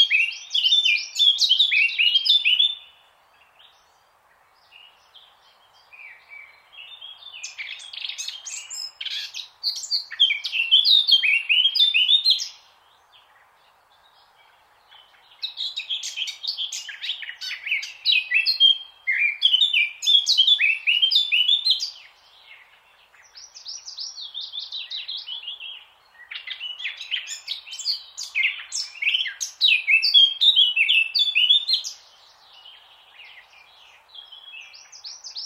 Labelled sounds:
Eurasian Blackcap (Sylvia atricapilla)
- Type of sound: song